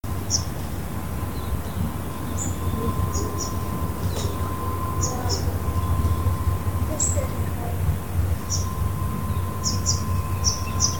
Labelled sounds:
Southern Double-collared Sunbird (Cinnyris chalybeus)
- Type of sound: call
- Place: Kastanjeberg, Stellenbosch, Cape Winelands, Western Cape, South Africa
- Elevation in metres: 260
- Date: 2016-01-12 08:00